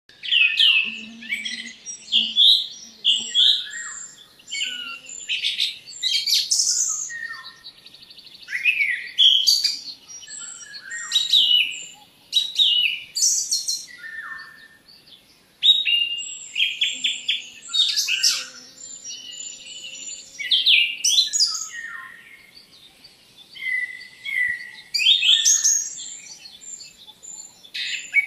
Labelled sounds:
Song Thrush (Turdus philomelos)
- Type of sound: song
- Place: Oder-Spree (near Storkow (Mark)), Brandenburg, Germany
- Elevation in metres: 40
- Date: 2015-05-30 04:25